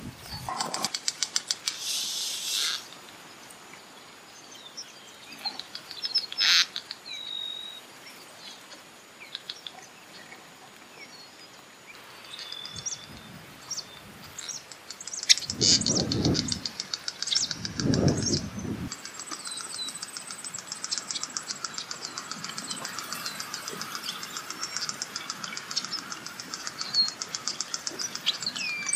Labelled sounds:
Wren-like Rushbird (Phleocryptes melanops)
- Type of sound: song
- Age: adult
- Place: Aceguá, Rio Grande do Sul, Brazil
- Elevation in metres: 130
- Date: 2021-11-06 12:23